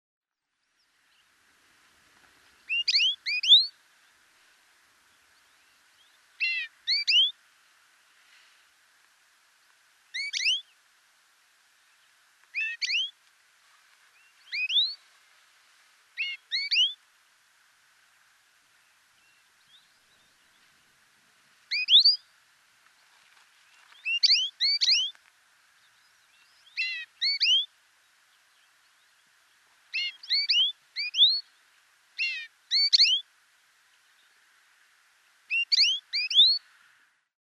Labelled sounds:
Drakensberg Siskin (Crithagra symonsi)
- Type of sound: song
- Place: Sani Pass road, Lesotho
- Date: 2014-10-28 14:00